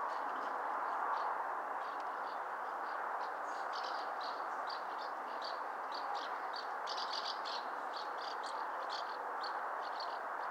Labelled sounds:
Common House Martin (Delichon urbicum)
- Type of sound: flight call